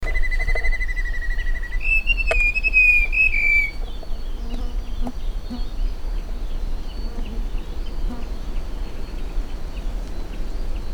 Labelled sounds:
Forest Rock Thrush (Monticola sharpei)
- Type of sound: imitation, song
- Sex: male
- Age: adult
- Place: Antsirabe, Sambava, Antsiranana Province, Madagascar
- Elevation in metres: 1200
- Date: 2020-10-21 15:20
- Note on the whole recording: Seemingly imitating Helmet Vanga!